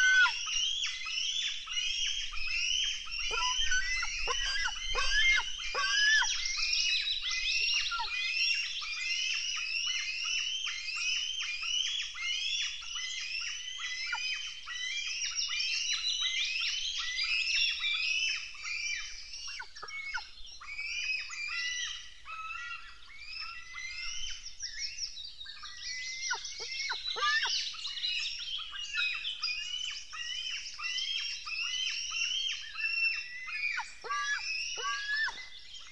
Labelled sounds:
White-tailed Eagle (Haliaeetus albicilla)
- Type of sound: begging call